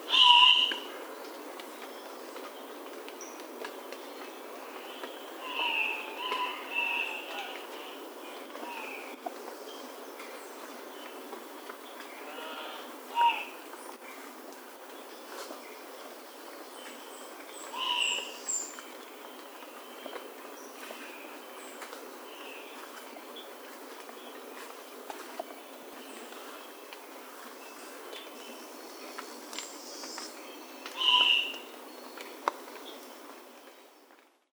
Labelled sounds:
Andean Cock-of-the-rock (Rupicola peruvianus)